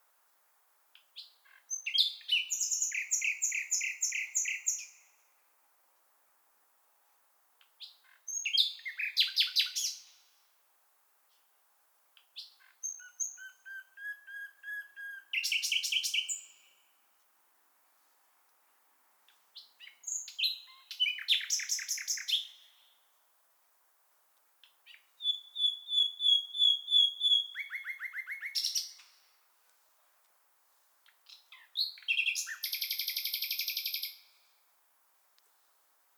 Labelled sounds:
Common Nightingale (Luscinia megarhynchos)
- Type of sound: song